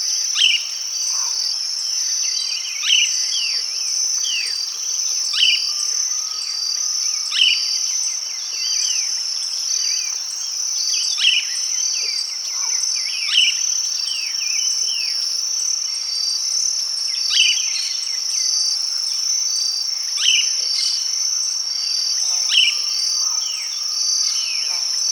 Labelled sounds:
Boat-billed Flycatcher (Megarynchus pitangua)
- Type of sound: dawn song